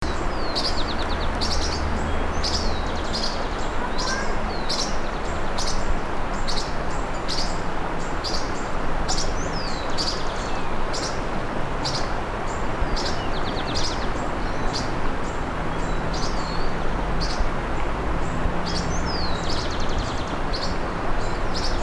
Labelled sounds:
Pacific Parrotlet (Forpus coelestis)
- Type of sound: song
- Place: San Antonio (near Quito), Distrito Metropolitano de Quito, Pichincha, Ecuador
- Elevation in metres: 2400
- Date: 2021-02-04 18:03